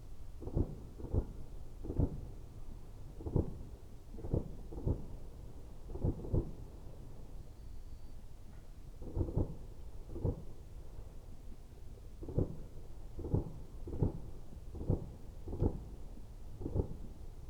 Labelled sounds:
Tawny Owl (Strix aluco)
- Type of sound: call